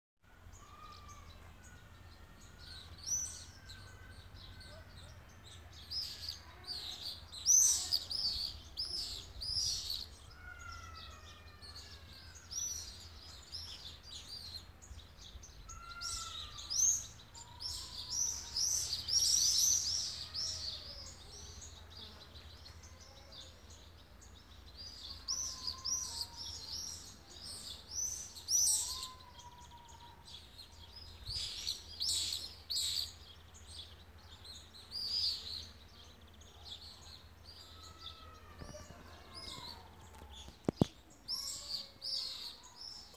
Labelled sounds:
Pallid Swift (Apus pallidus)
- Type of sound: call
- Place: San Giovanni in Fiore, Provincia di Cosenza, Calabria, Italy
- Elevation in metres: 1210
- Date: 2018-09-02 17:30
- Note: Breeding (Sila national park) - colonia nidificante agro San Giovanni in Fiore - m.1215